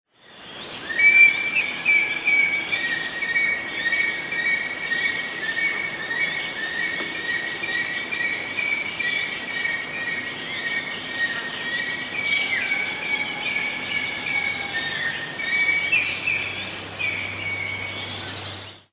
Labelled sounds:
Changeable Hawk-Eagle (Nisaetus cirrhatus)
- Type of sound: flight call
- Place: KSNP; Kuala Selangor, Selangor, Malaysia
- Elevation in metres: 10
- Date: 2015-12-17 11:30